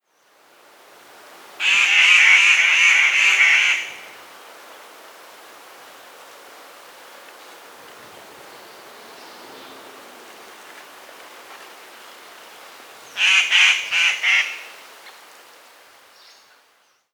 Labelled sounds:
Grey Treepie (Dendrocitta formosae)
- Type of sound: call
- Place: Chiang Rai HRDI, Huai Chomphu, Mueang Chiang Rai District, Chiang Rai, Thailand
- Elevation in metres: 1530
- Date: 2023-12-24 13:27